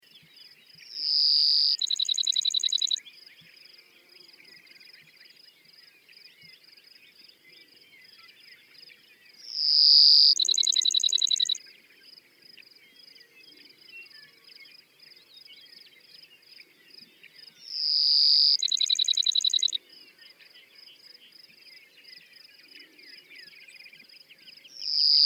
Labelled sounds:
Brewer's Sparrow (Spizella breweri)
- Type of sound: song
- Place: Red Hills Rd, Golden Valley County, Montana, United States
- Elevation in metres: 1100
- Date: 2015-06-11 06:56
- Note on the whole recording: bird giving the same short, simple version of song over and over